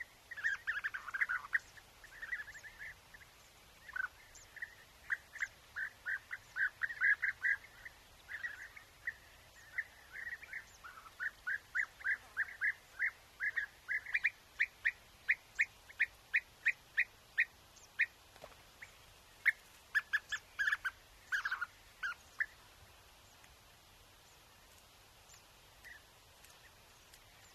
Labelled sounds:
European Bee-eater (Merops apiaster)